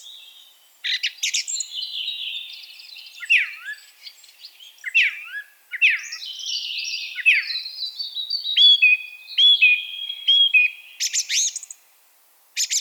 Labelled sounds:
Song Thrush (Turdus philomelos)
- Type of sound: song